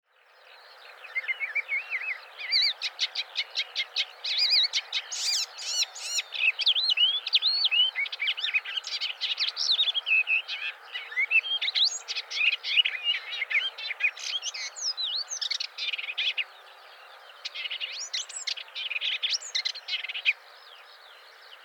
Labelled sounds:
Icterine Warbler (Hippolais icterina)
- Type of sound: song
- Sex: male
- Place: Gmina Bieżuń (near Karniszyn), żuromiński, mazowieckie, Poland
- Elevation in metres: 120
- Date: 2015-06-06 06:30
- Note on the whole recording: Same bird: XC249223, XC249224, XC249227. Habitat: bushes in the valley of the river